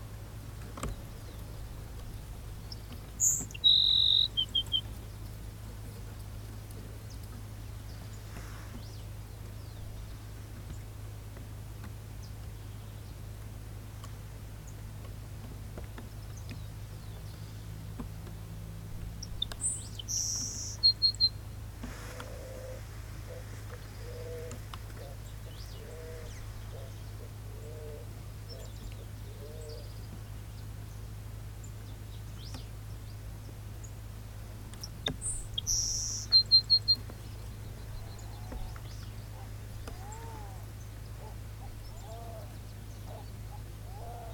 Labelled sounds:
Grassland Sparrow (Ammodramus humeralis)
- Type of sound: song